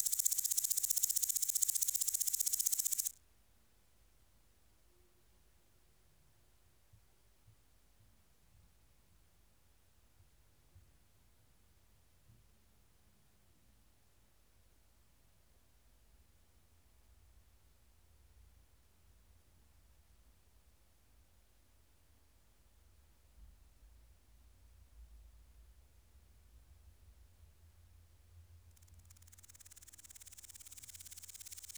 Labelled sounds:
Common Green Grasshopper (Omocestus viridulus)
- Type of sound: courtship song